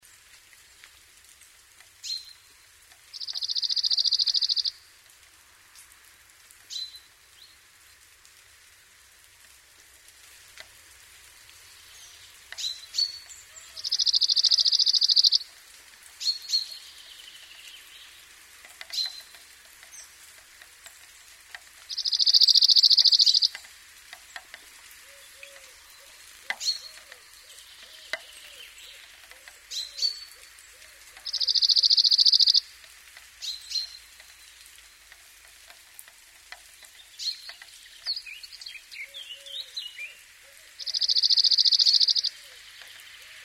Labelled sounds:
Cirl Bunting (Emberiza cirlus)
- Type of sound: song
- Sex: male
- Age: adult
- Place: Sassari, Provincia di Sassari, Sardegna, Italy
- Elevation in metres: 60
- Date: 2023-04-02 11:00